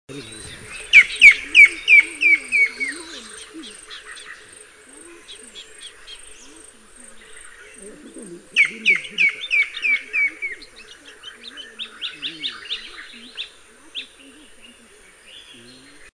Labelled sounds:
Blue-breasted Kingfisher (Halcyon malimbica)
- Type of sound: song
- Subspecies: forbesi
- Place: feeder road to Sushen Forest, Ghana
- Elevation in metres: 135
- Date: 2016-01-15 08:25